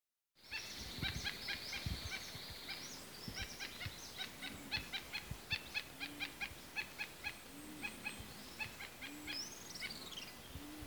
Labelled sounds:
Grey-breasted Mountain Toucan (Andigena hypoglauca)
- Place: Bosque nublado de Chihuana, Tayacaja Province, Huancavelica, Peru
- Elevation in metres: 2800
- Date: 2021-08-14 09:30